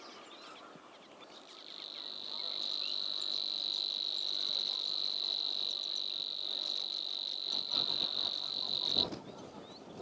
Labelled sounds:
Savi's Warbler (Locustella luscinioides)
- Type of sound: song
- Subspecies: luscinioides
- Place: Lexmond, Vijfheerenlanden, Zuid-Holland, Netherlands
- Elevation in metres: 0
- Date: 2020-04-17 08:30